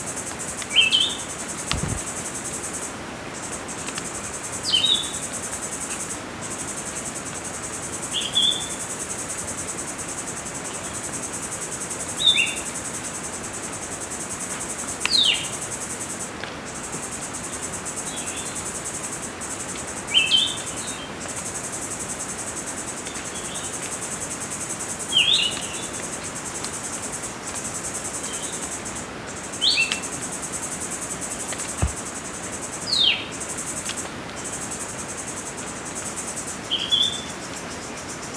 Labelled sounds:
Andean Solitaire (Myadestes ralloides)
- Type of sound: song